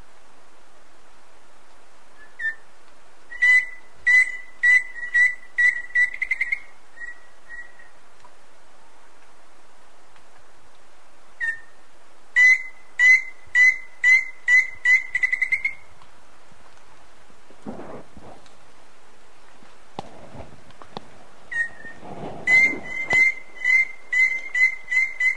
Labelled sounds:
Chestnut-naped Antpitta (Grallaria nuchalis)